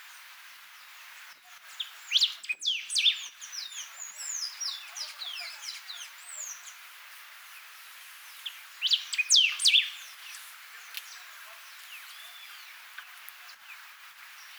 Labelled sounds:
Golden-billed Saltator (Saltator aurantiirostris)
- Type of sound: song